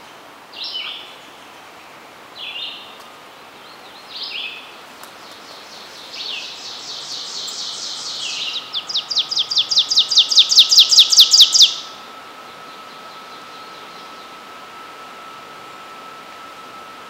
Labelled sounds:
Ovenbird (Seiurus aurocapilla)
- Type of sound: song